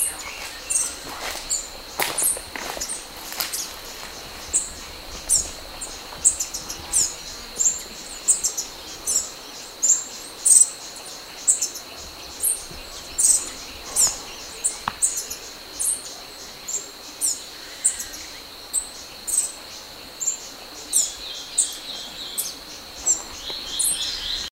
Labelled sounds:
African Dusky Flycatcher (Muscicapa adusta)
- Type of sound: song